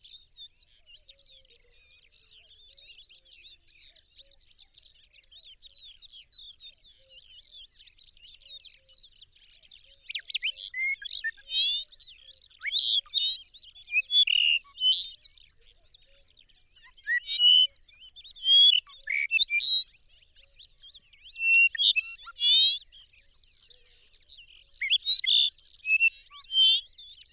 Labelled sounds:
Dupont's Lark (Chersophilus duponti)
- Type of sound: song